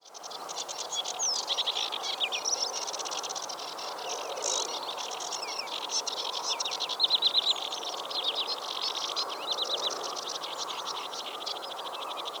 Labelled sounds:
Sedge Warbler (Acrocephalus schoenobaenus)
- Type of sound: song
- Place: Stöcke, Umeå, Västerbottens län, Sweden
- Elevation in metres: 40
- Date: 2017-07-27 08:30